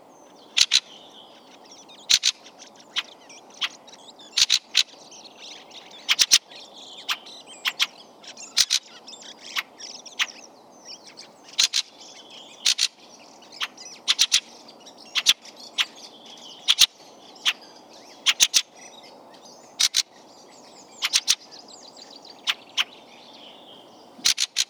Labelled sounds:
Fieldfare (Turdus pilaris)
- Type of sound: call
- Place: Baggböle, Umeå, Västerbottens län, Sweden
- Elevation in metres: 10
- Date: 2017-05-16 07:30